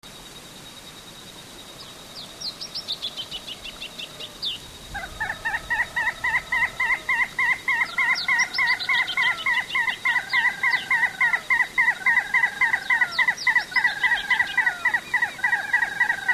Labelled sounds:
Ash-throated Crake (Mustelirallus albicollis)
- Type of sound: duet, song
- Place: Aguará Ñu, Canindeyú, Paraguay
- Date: 1997-11-08
- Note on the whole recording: Note how the song starts with a very soft purr